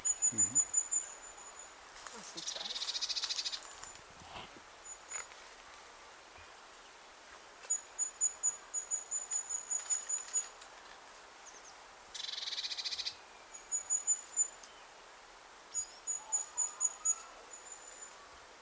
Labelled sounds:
Common Firecrest (Regulus ignicapilla)
- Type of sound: call
- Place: Arrondissement de Corte (near Moltifao), Haute-Corse, Corse, France
- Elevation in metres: 320
- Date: 2021-07-16 10:48